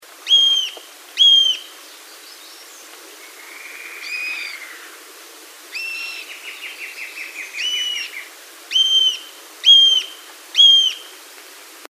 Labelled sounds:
Rufous-tailed Jacamar (Galbula ruficauda)
- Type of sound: song
- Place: Santa Terezinha do Tocantins, State of Tocantins, Brazil
- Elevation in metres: 400
- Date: 2009-05-13 09:00